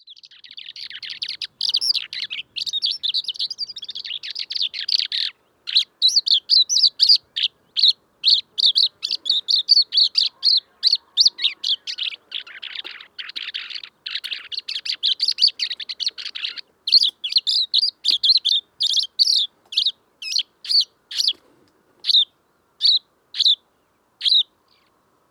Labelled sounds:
Turkestan Short-toed Lark (Alaudala heinei)
- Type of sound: song
- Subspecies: aharonii
- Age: adult
- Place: Ulukışla, Aksaray Merkez, Aksaray, Turkey
- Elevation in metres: 900
- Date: 2023-05-07 12:30